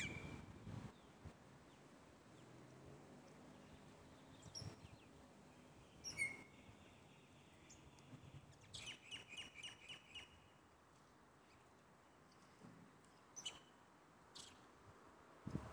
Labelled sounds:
Australasian Figbird (Sphecotheres vieilloti)
- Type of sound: song